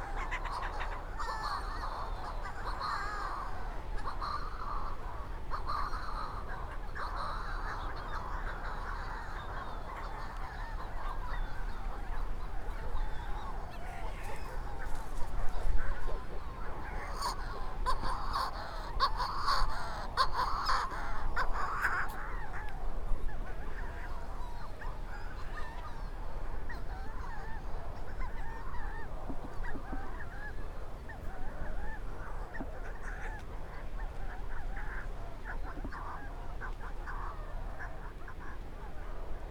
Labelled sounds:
Manx Shearwater (Puffinus puffinus)